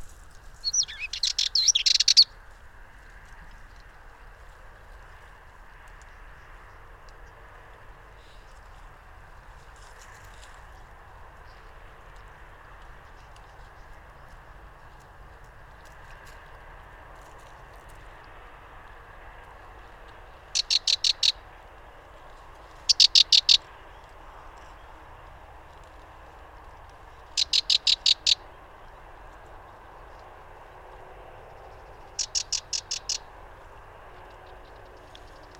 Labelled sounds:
Sardinian Warbler (Curruca melanocephala)
- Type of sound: song